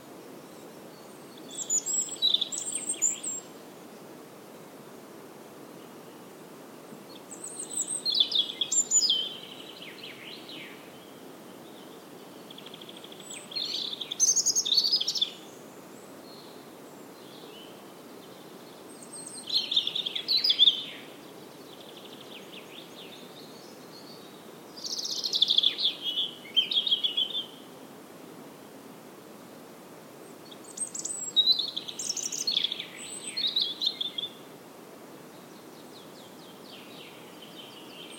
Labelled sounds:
European Robin (Erithacus rubecula)
- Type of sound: song